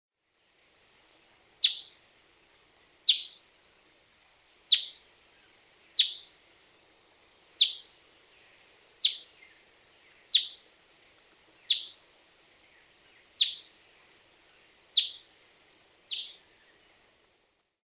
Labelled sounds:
Ruby-crowned Tanager (Tachyphonus coronatus)
- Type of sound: call
- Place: Yacutinga Lodge, Andresito, Misiones, Argentina
- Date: 2003-03-18